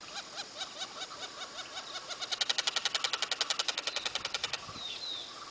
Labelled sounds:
Wattled Jacana (Jacana jacana)
- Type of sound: call
- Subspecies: jacana
- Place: Chácara da Brigada, Pelotas, Rio Grande do Sul, Brazil
- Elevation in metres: 2
- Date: 2009-05-02